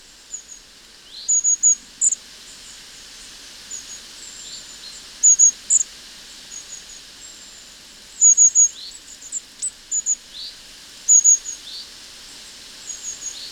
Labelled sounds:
Long-tailed Tit (Aegithalos caudatus)
- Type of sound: call
- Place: Vigneux-de-Bretagne, Loire-Atlantique, Pays de la Loire, France
- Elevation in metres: 80
- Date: 2017-06-05 16:23
- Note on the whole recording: Tascam DR05 - Wildtroncis parabole